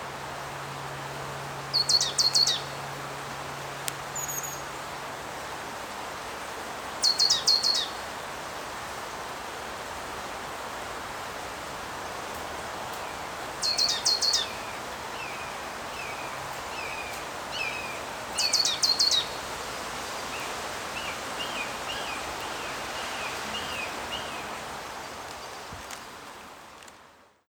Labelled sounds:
Oak Titmouse (Baeolophus inornatus)
- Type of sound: song